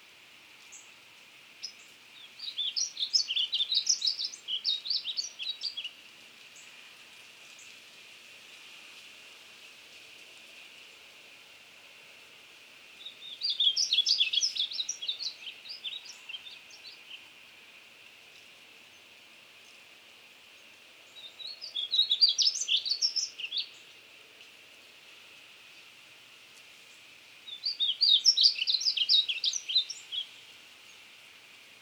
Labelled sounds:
Painted Bunting (Passerina ciris)